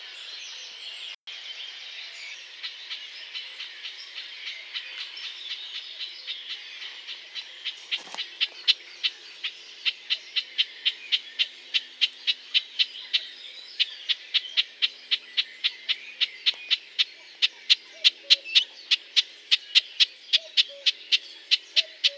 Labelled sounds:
Garden Warbler (Sylvia borin)
- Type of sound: alarm call
- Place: Les Bréviaires, Yvelines, Île-de-France, France
- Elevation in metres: 170
- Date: 2019-05-31 06:00